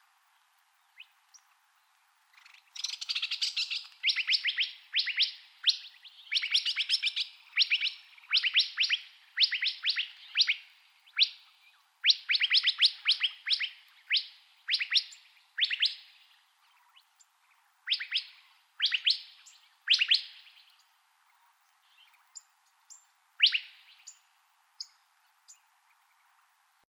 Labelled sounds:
Curve-billed Thrasher (Toxostoma curvirostre)
- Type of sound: call